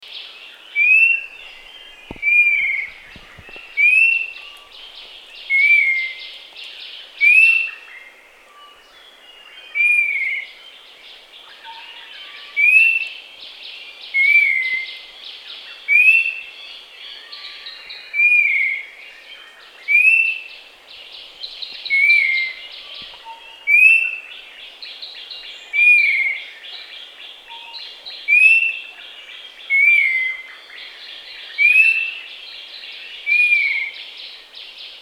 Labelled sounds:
White-chested Alethe (Chamaetylas fuelleborni)
- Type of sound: song
- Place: Chowo Forest patch, Nyika NP, Zambia
- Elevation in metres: 2200
- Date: 2015-12-01 06:34